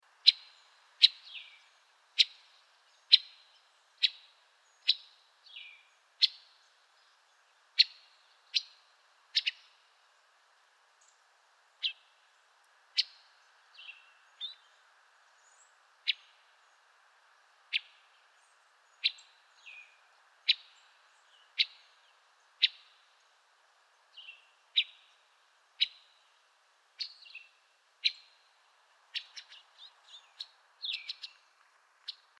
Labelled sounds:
Hepatic Tanager (Piranga hepatica)
- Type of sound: call
- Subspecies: hepatica
- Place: Rustler Park, Chiricahua Mountains, Cochise County, Arizona, United States
- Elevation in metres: 2500
- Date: 2020-08-14 06:24
- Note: a rather husky quality to its calls; calling from the crowns of several conifers; not seen